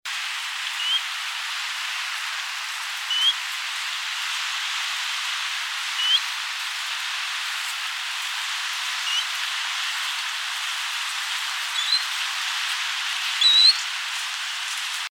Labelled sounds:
Great Stone-curlew (Esacus recurvirostris)
- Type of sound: flight call
- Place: Modhva Beach, Gujarat, India
- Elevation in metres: 0
- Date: 2014-01-22 18:03